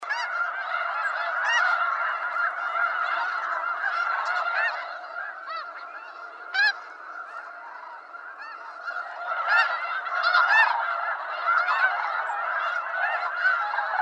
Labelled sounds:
Snow Goose (Anser caerulescens)
- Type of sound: call
- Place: Sonny Bono Salton Sea NWR--Unit 1, Imperial County, California, United States
- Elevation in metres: -70
- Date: 2019-02-06 07:01
- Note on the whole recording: calls from large flock on the water, with some individual birds in flight, especially toward the end